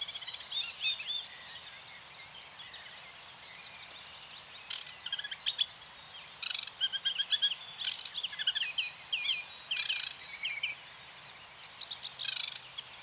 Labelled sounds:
Aquatic Warbler (Acrocephalus paludicola)
- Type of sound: song